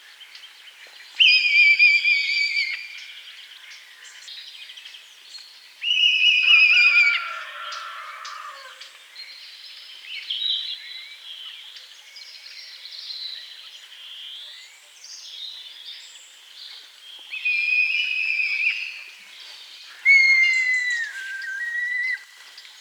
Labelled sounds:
Red Kite (Milvus milvus)
- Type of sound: call, flight call, song
- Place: Aghione, Haute-Corse, Corse, France
- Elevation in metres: 70
- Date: 2019-04-07 06:30